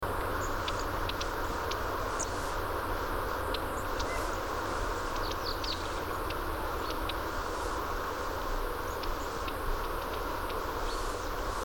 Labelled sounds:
Long-tailed Tit (Aegithalos caudatus)
- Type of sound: call
- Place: Båtfors, Uppland, Sweden
- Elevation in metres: 0
- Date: 1992-03-21 10:35